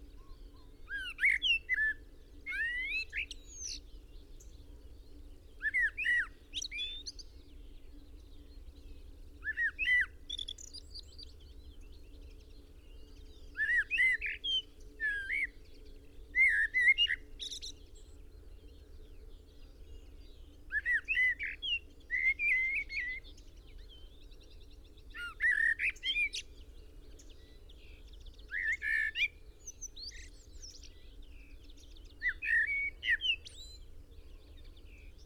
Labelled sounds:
Common Blackbird (Turdus merula)
- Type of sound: song